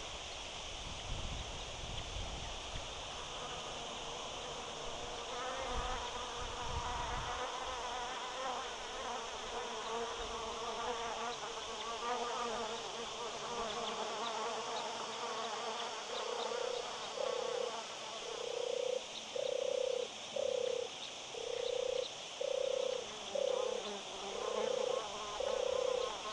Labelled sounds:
European Turtle Dove (Streptopelia turtur)
- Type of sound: song